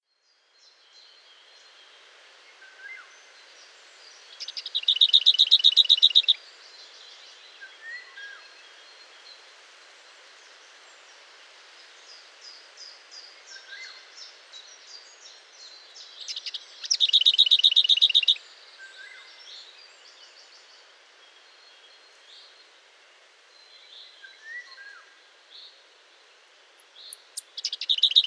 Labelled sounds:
Lesser Whitethroat (Curruca curruca)
- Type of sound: song
- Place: Lauwersoog, De Marne, Groningen, Netherlands
- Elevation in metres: 0
- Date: 2016-05-16 05:30